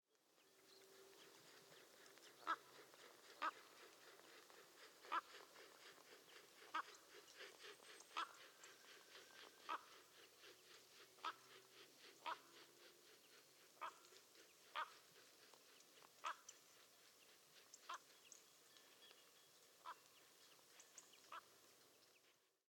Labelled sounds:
Northern Raven (Corvus corax)
- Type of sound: flight call
- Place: Collet blanc, Ulldemolins, Priorat, Catalunya, Spain
- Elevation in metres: 750
- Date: 2020-12-07 12:30